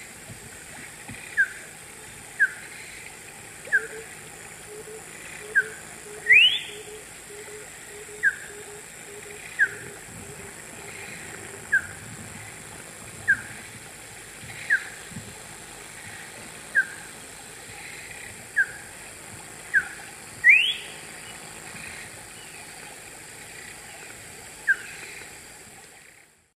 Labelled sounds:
Orange-backed Troupial (Icterus croconotus)
- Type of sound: song
- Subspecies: croconotus
- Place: Napo: Campococha area, Ecuador
- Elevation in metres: 500
- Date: 1995-09-28 10:40